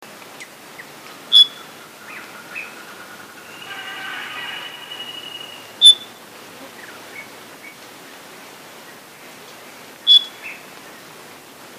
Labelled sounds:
Fiery-capped Manakin (Machaeropterus pyrocephalus)
- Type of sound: song
- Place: Serra dos Carajás, PA, Brazil
- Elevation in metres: 695
- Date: 2009-02-16